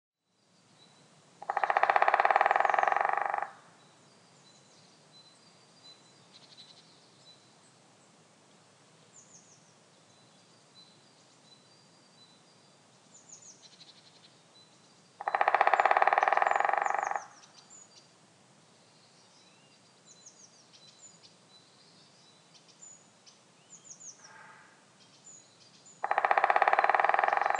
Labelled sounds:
White-backed Woodpecker (Dendrocopos leucotos)
- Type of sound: drumming
- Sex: female
- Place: undisclosed, Sweden
- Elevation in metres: 50
- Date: 2014-03-04 08:10
- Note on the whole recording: Same female as on XC168707 and XC168710, paired with male on XC168705, XC168708 & XC168715. Birds are part of a reintroduction project